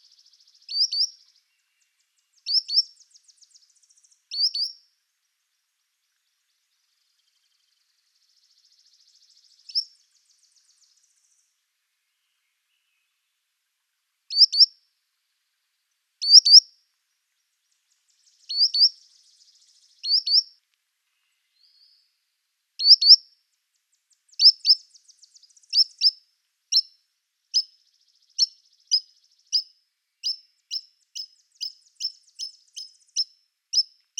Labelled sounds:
Solitary Sandpiper (Tringa solitaria)
- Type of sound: call